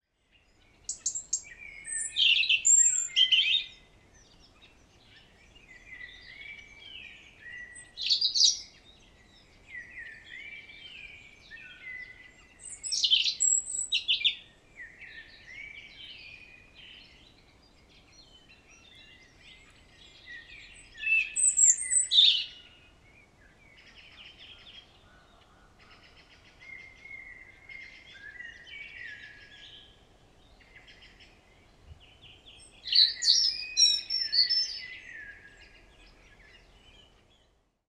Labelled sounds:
European Robin (Erithacus rubecula)
- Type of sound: song
- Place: Yttertavle, Umeå, Västerbottens län, Sweden
- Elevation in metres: 10
- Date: 2024-04-15 07:00